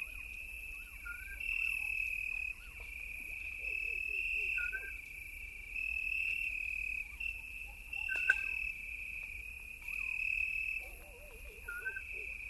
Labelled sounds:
Eurasian Scops Owl (Otus scops)
- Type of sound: song